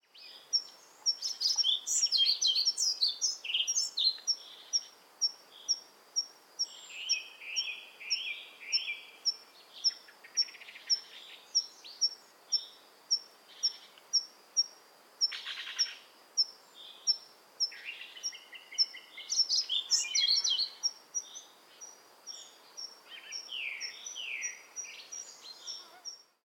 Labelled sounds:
European Pied Flycatcher (Ficedula hypoleuca)
- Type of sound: alarm call, song
- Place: Sobibór Forest, Włodawa, włodawski, lubelskie, Poland
- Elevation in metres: 170
- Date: 2022-05-31 19:00